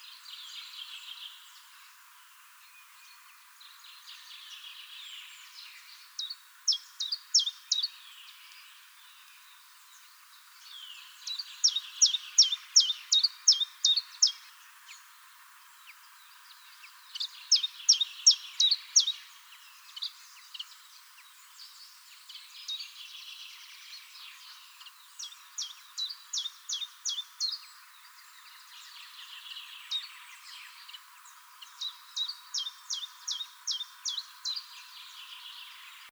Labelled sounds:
Common Chiffchaff (Phylloscopus collybita)
- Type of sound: song